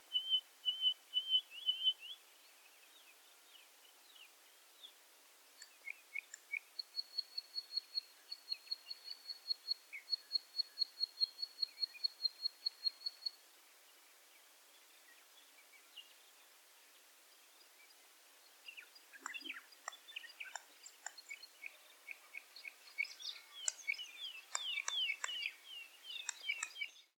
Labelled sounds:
Desert Cisticola (Cisticola aridulus)
- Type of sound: flight call
- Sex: male
- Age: adult
- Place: City of Matlosana (near Hartbeesfontein), Southern DC, North West, South Africa
- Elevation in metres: 1400
- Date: 2021-12-19 13:30
- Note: Doing display flight above open, sandy area